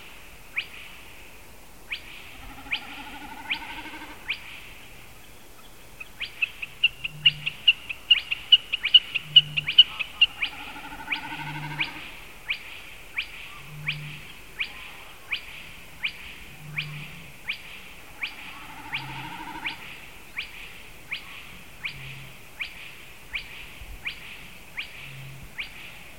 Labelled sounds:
Spotted Crake (Porzana porzana)
- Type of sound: song